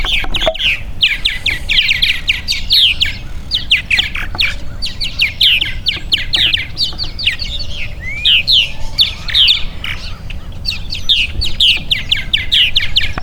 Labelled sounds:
Purple Martin (Progne subis)
- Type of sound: call, song
- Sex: male
- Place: 1 (near Shreveport), Caddo Parish, Louisiana, United States
- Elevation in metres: 60
- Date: 2015-03-20 08:44
- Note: Breeding. Calls and partial/song from 3 males perched on compartmental nest house adjacent Cairo Plantation. Low/ buzzy LASP call at 3 secs